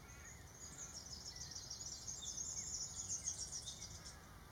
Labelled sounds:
Splendid Fairywren (Malurus splendens)
- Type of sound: song
- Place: Kalgan River Caravan Park and Chalets (near Kalgan), City of Albany, Western Australia, Australia
- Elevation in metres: 10
- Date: 2024-01-24 07:30